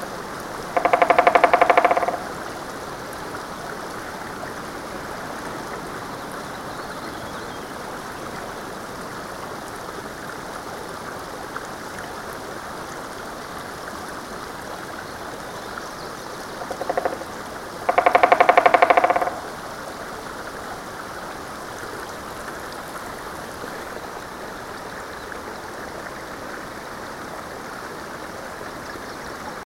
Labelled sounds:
Eurasian Three-toed Woodpecker (Picoides tridactylus)
- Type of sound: drumming